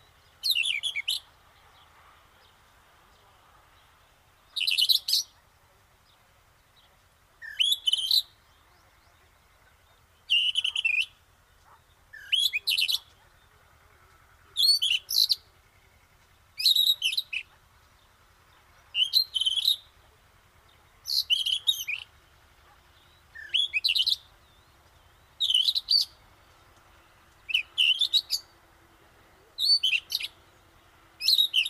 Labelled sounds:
Rufous-tailed Scrub Robin (Cercotrichas galactotes)
- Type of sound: song